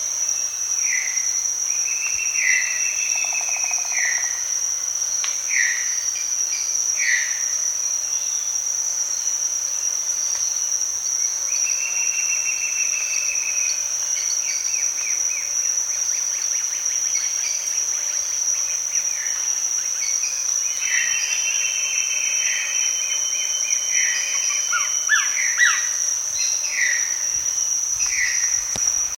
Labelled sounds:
Greyish Mourner (Rhytipterna simplex)
- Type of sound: song